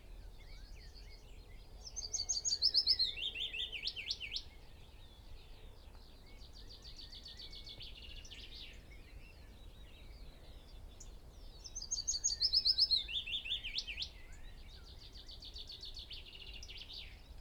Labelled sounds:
Willow Warbler (Phylloscopus trochilus)
- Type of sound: song